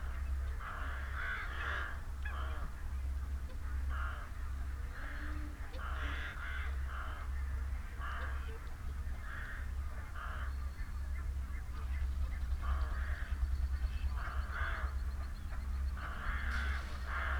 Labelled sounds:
Rook (Corvus frugilegus)